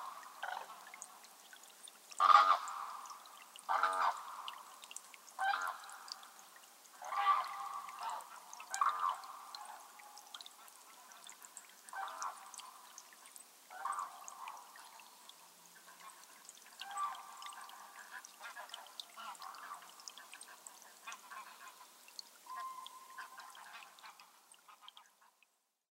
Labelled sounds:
Common Crane (Grus grus)
- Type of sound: flight call